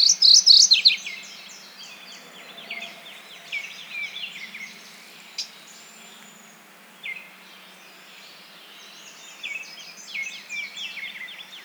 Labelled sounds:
Mourning Warbler (Geothlypis philadelphia)